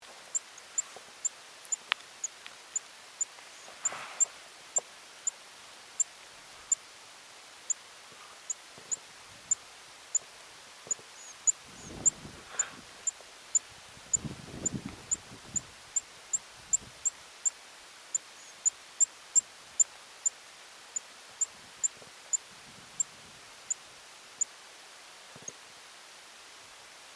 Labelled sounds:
Austral Negrito (Lessonia rufa)
- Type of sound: begging call, call
- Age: juvenile
- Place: Laguna LA4, Meseta Buenos Aires, Santa Cruz, Argentina
- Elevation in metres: 1400
- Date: 2018-02-20 12:30
- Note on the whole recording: Juvenile following parent and getting fed, about 20ft away near edge of lagoon. Same individuals as XC415902